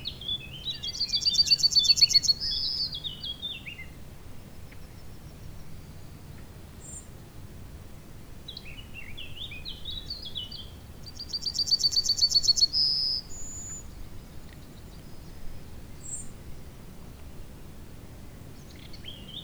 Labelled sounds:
Yellowhammer (Emberiza citrinella)
- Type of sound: song
- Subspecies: citrinella
- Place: Rád, Vác District, Pest County, Hungary
- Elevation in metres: 140
- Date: 2014-05-17 07:00
- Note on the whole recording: Not modified. No exact coordinates